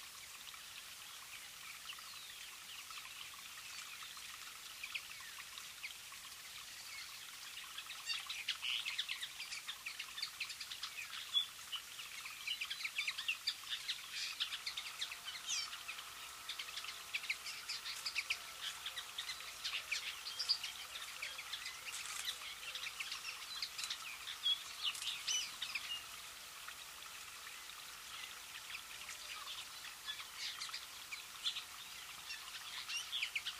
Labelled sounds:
Common Linnet (Linaria cannabina)